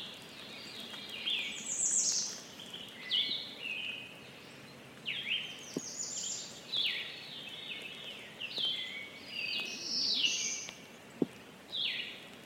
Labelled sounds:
American Redstart (Setophaga ruticilla)